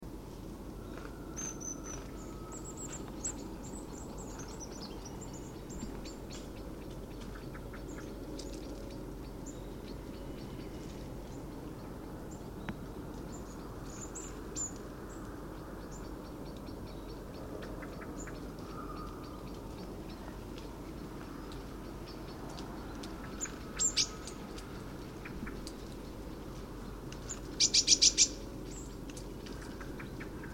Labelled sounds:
Long-tailed Tit (Aegithalos caudatus)
- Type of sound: call
- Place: Le Montellier, Ain, Auvergne-Rhône-Alpes, France
- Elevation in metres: 280
- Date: 2018-12-28 08:30